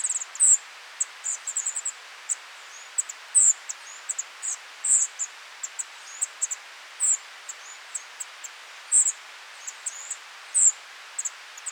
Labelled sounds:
Madeira Firecrest (Regulus madeirensis)
- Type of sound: call